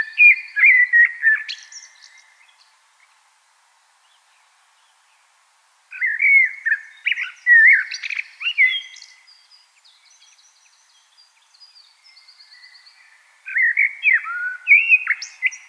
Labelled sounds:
Common Blackbird (Turdus merula)
- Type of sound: song